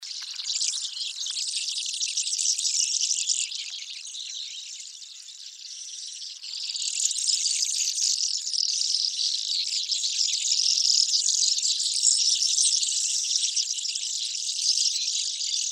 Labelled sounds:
Brewer's Sparrow (Spizella breweri)
- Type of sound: song, song chorus
- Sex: male
- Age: adult
- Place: Papago Well, Cabeza Prieta NWR, United States
- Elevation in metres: 200
- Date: 2019-02-26 07:58
- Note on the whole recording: about 20 wintering birds in one bush with a few White-crown chinks off to the side according to my annotation (I can't hear them now); I moved several times but the rest is clean